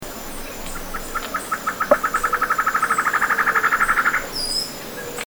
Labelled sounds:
Amazonian Antshrike (Thamnophilus amazonicus)
- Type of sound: canto
- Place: Fazenda Praia Alta, Lagoa da Confusao-TO, Tocantins, Brazil
- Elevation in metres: 180
- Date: 2016-03-10 07:55
- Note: remarks:Cabo batendo muito; habitat:Cerrado; recorder:Sony PCM-M10; microphone:Sennheiser ME-066; volume setting:6.; weather:Ensolarado